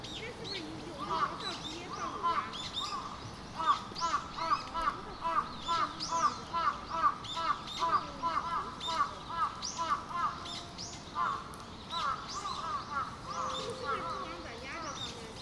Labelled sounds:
Large-billed Crow (Corvus macrorhynchos)
- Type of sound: call
- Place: Hikarigaoka Park, Tokyo, Japan
- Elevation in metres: 40
- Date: 2022-12-06 10:00